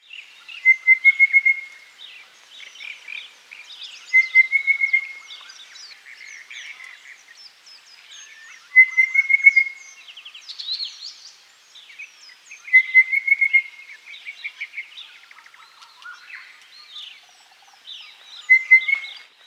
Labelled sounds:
Red-browed Pardalote (Pardalotus rubricatus)
- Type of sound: song
- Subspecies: rubricatus
- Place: Bowra Station, near Cunnamulla, Queensland, Australia
- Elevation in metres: 200
- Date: 2015-10-15 09:30